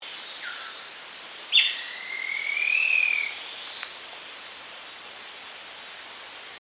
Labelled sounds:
White-crested Spadebill (Platyrinchus platyrhynchos)
- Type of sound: call, song
- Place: Cristalino Jungle Lodge, Alta Floresta, Mato Grosso, Brazil
- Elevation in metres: 260
- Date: 2018-08-10 08:30
- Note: About 40ft away in terra firme forest. Same individual as XC430478